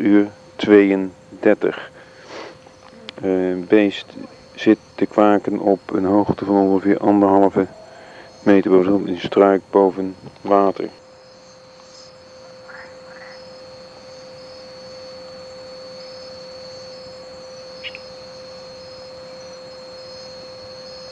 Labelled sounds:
Dendropsophus bifurcus